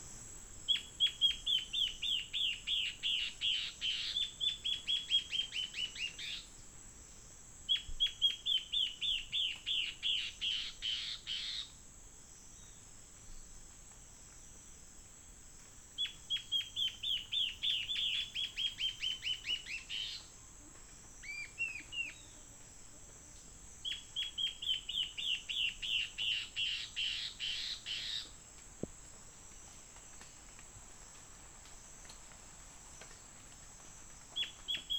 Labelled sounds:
Peruvian Warbling Antbird (Hypocnemis peruviana)
- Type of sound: song